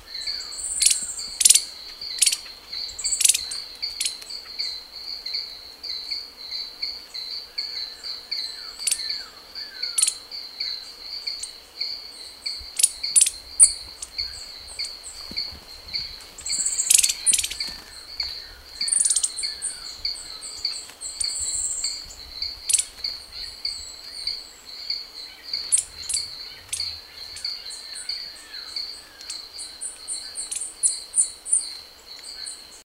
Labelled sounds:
Grey-crowned Tetraka (Xanthomixis cinereiceps)